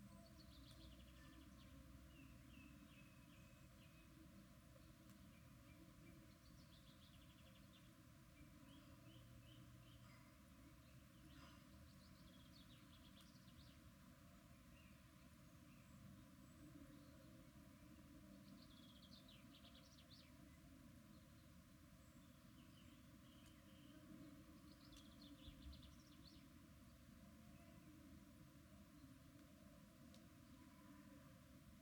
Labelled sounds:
Song Thrush (Turdus philomelos)